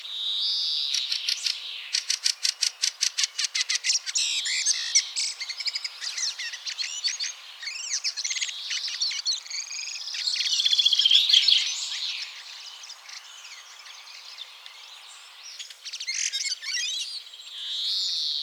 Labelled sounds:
Fieldfare (Turdus pilaris)
- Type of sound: flight call, song
- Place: Włodawa (near Wlodawa), włodawski, lubelskie, Poland
- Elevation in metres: 160
- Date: 2019-03-23 07:00